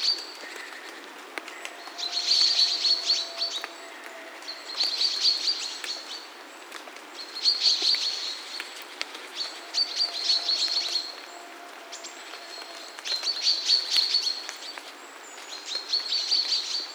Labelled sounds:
Common Chaffinch (Fringilla coelebs)
- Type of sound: alarm call